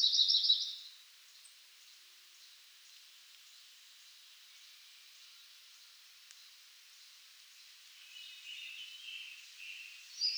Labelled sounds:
Myrtle Warbler (Setophaga coronata)
- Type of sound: song